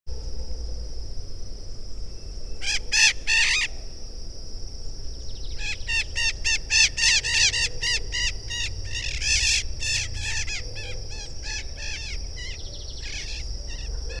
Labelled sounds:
Blue-winged Macaw (Primolius maracana)
- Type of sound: flight call
- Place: Margem do Rio Sesmarias, Bairro Ipiranga, Resende, Rio de Janeiro, Brazil
- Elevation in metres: 400
- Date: 2019-04-01 06:37
- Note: Gravador: iPhone 7 - app Voice Record Pro Microfone: Parábola e microfone Boya BY-M1